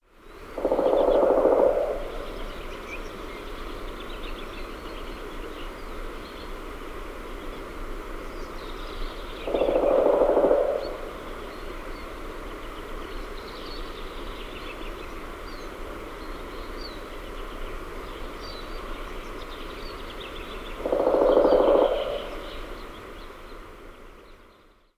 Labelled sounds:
Eurasian Three-toed Woodpecker (Picoides tridactylus)
- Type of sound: drumming
- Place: Sallaajärvi, Jyväskylä, Central Finland, Finland
- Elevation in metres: 160
- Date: 2007-04-09 07:00